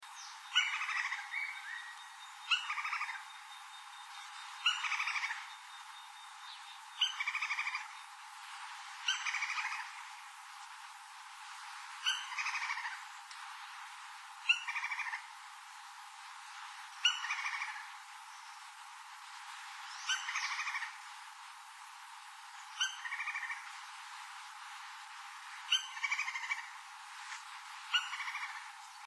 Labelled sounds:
Lineated Woodpecker (Dryocopus lineatus)
- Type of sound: alarm call
- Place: Mata do Matão, Fazenda Pindoba, Campo Alegre, Alagoas., Brazil
- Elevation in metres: 160
- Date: 2008-01-10 09:00